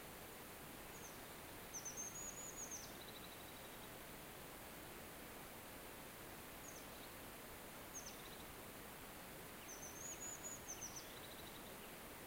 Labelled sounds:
European Crested Tit (Lophophanes cristatus)
- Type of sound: call
- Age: adult
- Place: Dubrava, Brescki rajon, Brest Region, Belarus
- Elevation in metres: 160
- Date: 2021-09-03 07:03
- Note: I am not sure, Blue Tit?